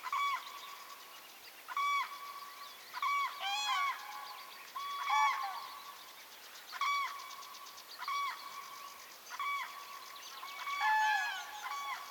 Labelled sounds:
Common Crane (Grus grus)